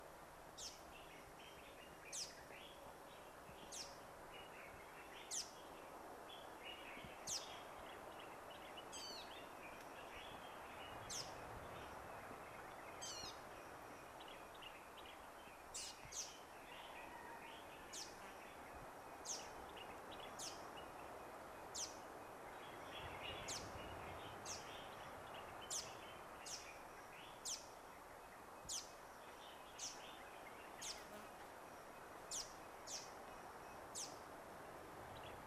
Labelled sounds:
Green-headed Sunbird (Cyanomitra verticalis)
- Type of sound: call
- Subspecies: verticalis
- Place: île de Kassa, secteur nord, Guinea
- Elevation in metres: 30
- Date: 2022-02-06 08:00